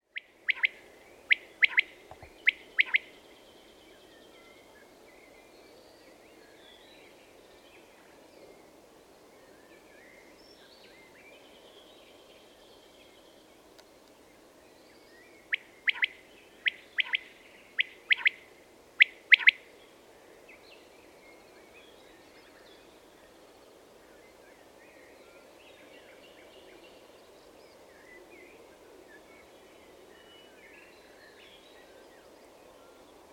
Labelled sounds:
Common Quail (Coturnix coturnix)
- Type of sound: song
- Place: Bois Sagnières (near Chorges), Hautes-Alpes, Provence-Alpes-Côte d'Azur, France
- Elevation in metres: 1000
- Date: 2023-05-26 05:00